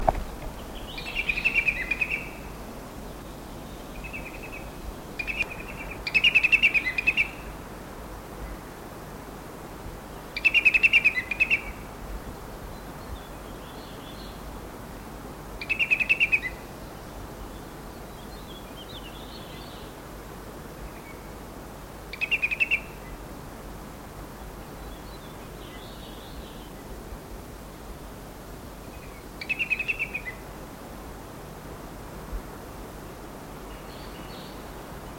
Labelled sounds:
Collared Grosbeak (Mycerobas affinis)
- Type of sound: song
- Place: Jiuzhaigou, China
- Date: 1999-05-25
- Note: Previously published on AVoCet as AV5314. Certainty: 100%. ID determined by: seen as a grosbeak only [Ed.: extremely similar to XC 23424 and BSA parameters, and unlike other species, including Eophona migratoria (Ueda CD)]. GPS: xeno-canto. Habitat: in the primeval forest, in pine or spruce